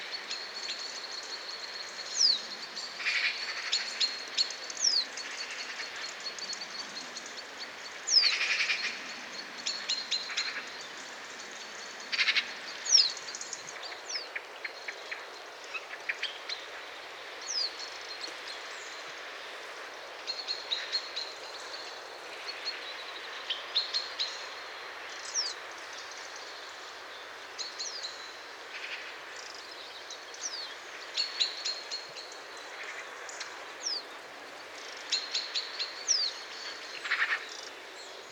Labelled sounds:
Common Reed Bunting (Emberiza schoeniclus)
- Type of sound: call